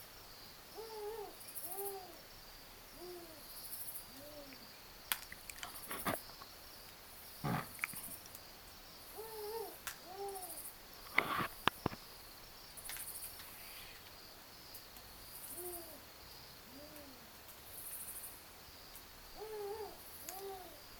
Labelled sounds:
Spotted Eagle-Owl (Bubo africanus)
- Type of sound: call